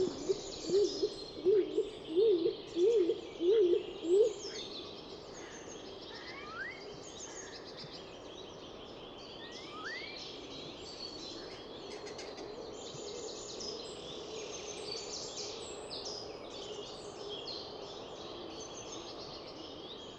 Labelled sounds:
Stock Dove (Columba oenas)
- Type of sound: song
- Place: Ville-d'Avray, Hauts-de-Seine, Île-de-France, France
- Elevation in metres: 130
- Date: 2020-04-04 07:00